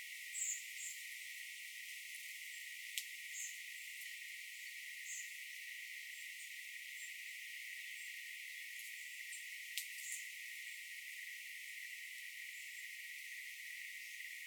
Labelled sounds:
Common Blackbird (Turdus merula)
- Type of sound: call